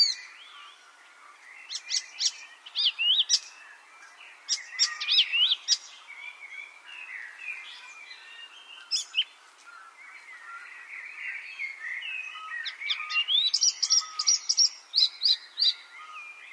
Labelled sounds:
Icterine Warbler (Hippolais icterina)
- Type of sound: song